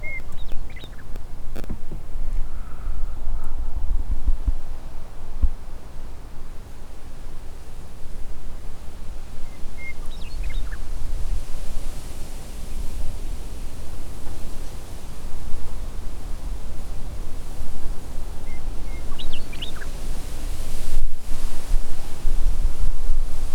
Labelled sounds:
Western Meadowlark (Sturnella neglecta)
- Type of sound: song
- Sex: male
- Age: adult
- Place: Between Burwell and Amelia along Rt 11, Garfield County, Nebraska, United States
- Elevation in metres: 650
- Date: 2022-03-16 18:00
- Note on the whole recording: Unmodified recording. Distant bird singing in field adjacent to Route 11 at sunset. Recording best heard with earphones. Probably male bird, because females are not known to sing songs (just rattles, and these are songs). End of a sunny warm (for March) day